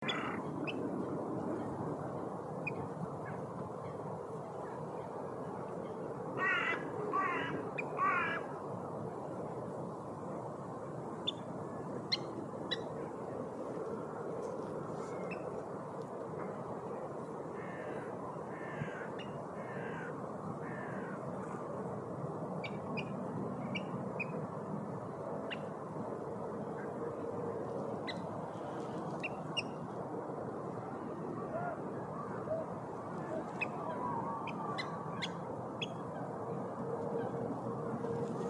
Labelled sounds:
Water Rail (Rallus aquaticus)
- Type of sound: aberrant, song
- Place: WWT London Wetland Centre (near London), Greater London, England, United Kingdom
- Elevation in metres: 0
- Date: 2022-01-21 13:52